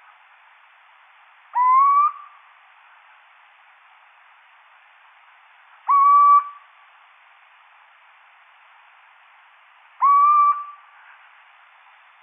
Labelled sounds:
Little Owl (Athene noctua)
- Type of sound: call